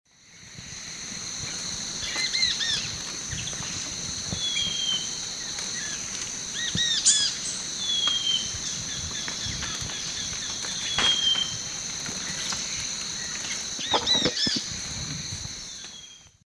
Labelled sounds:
Long-winged Antwren (Myrmotherula longipennis)
- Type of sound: call
- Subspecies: zimmeri
- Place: Orellana: Right (s) bank Río Napo opposite 'La Selva Lodge' and 'Sacha Lodge', Ecuador
- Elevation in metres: 235
- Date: 1994-07-12